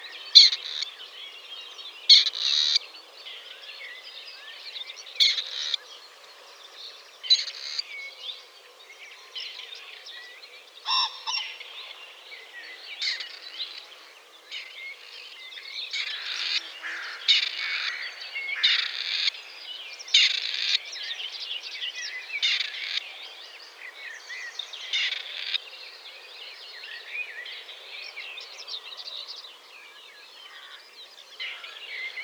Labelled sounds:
Grey Partridge (Perdix perdix)
- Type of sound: song
- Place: Davron, Yvelines, Île-de-France, France
- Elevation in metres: 110
- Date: 2020-05-02 07:00